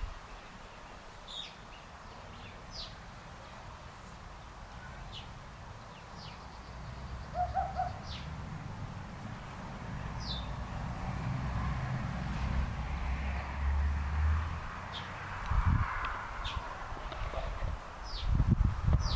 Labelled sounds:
African Hoopoe (Upupa africana)
- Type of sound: call